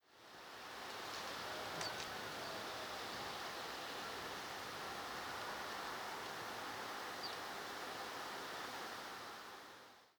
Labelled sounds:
Ortolan Bunting (Emberiza hortulana)
- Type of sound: nocturnal flight call
- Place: Tarnos, Landes, Nouvelle-Aquitaine, France
- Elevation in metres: 40
- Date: 2021-04-28 04:29